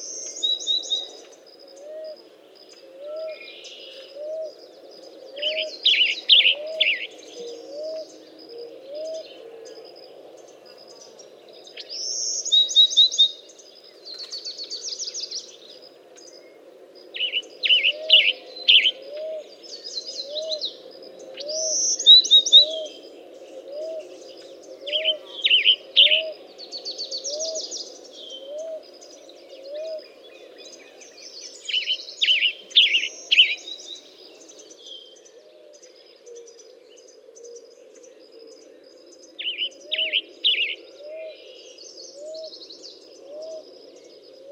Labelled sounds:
Common Ground Dove (Columbina passerina)
- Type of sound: song